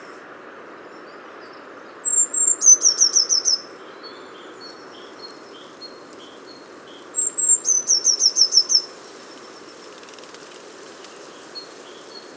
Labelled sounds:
Eurasian Blue Tit (Cyanistes caeruleus)
- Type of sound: song
- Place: Basildon District (near Billericay), Essex, England, United Kingdom
- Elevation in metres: 70
- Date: 2022-02-04 07:30